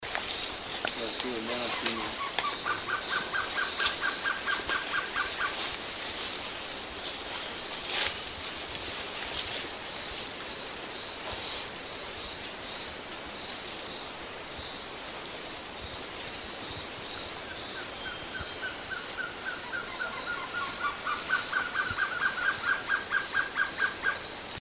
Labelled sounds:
Gartered Trogon (Trogon caligatus)
- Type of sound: song
- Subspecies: concinnus
- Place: Torti, San Francisco Nature Reserve, Panama
- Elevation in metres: 300
- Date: 2009-01-19